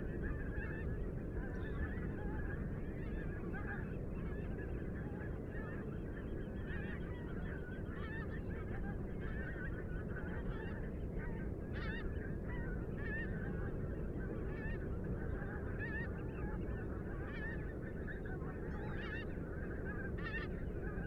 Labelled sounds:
Pink-footed Goose (Anser brachyrhynchus)